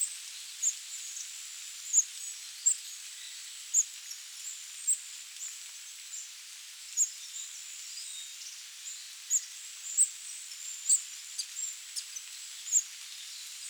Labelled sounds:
Red-browed Finch (Neochmia temporalis)
- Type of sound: call